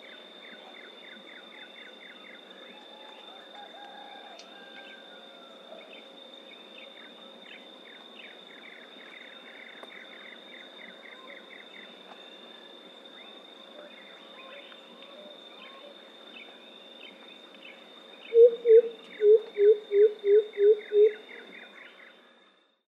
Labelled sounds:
Blue-headed Coucal (Centropus monachus)
- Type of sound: song